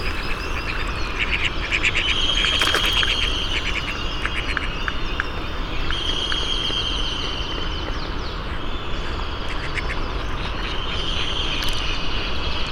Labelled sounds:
Laysan Duck (Anas laysanensis)
- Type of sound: call